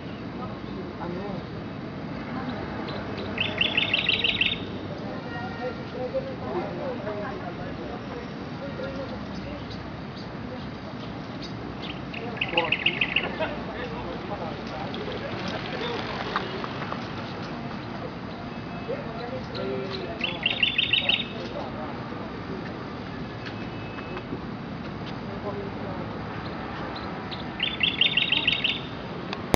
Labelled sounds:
Striated Grassbird (Megalurus palustris)
- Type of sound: song